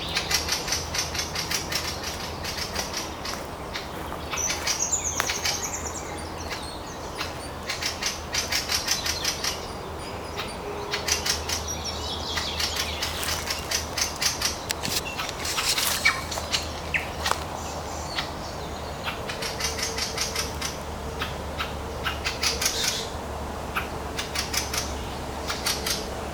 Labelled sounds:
Fieldfare (Turdus pilaris)
- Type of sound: alarm call